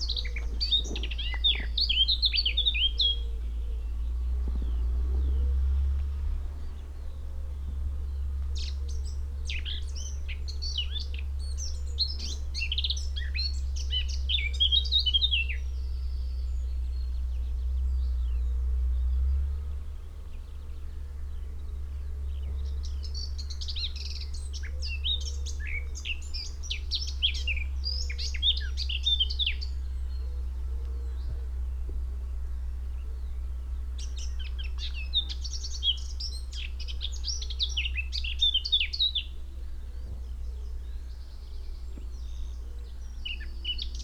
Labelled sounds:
Eurasian Blackcap (Sylvia atricapilla)
- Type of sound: song